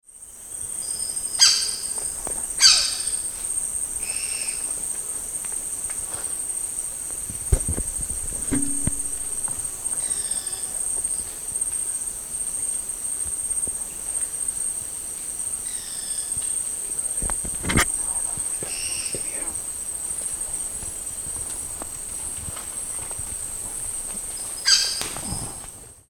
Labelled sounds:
Black-necked Red Cotinga (Phoenicircus nigricollis)
- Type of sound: call?
- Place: ExplorNapo and ACTS, Loreto, Peru
- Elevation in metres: 100
- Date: 2011-08-10 15:29
- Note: Male after playback. 6-7 m. up in terra firme or transitional forest